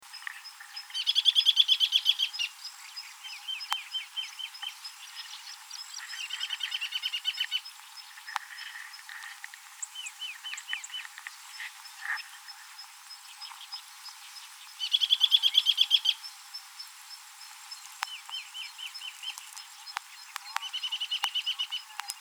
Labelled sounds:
Reed Parrotbill (Calamornis heudei)
- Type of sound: call, song
- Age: juvenile
- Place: Dongtan Nature Reserve, Chongming Island, Jiangsu Province, China
- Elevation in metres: 0
- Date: 2012-06-10 11:00